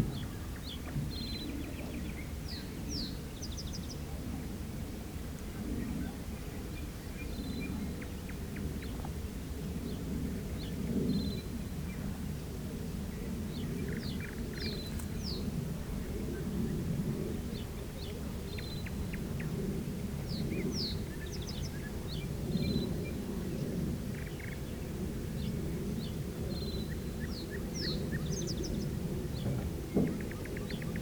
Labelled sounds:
Common Reed Bunting (Emberiza schoeniclus)
- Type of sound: song